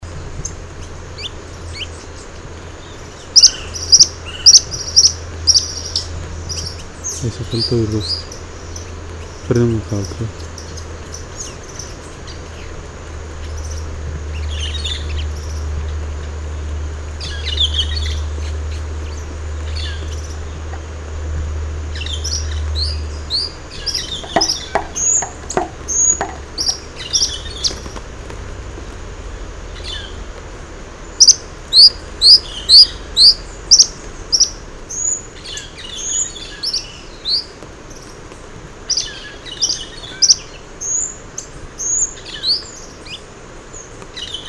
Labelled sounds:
Scaly-breasted Hummingbird (Phaeochroa cuvierii)
- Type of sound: song
- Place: Chilamate, Sarapiquí, Heredia, Costa Rica
- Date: 2010-06-20 7:00